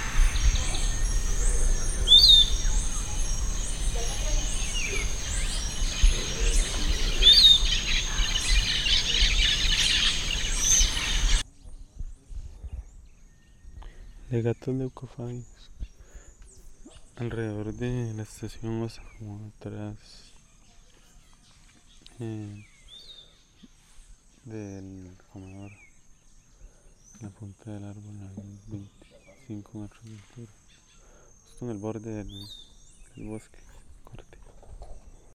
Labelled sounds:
Piratic Flycatcher (Legatus leucophaius)
- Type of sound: call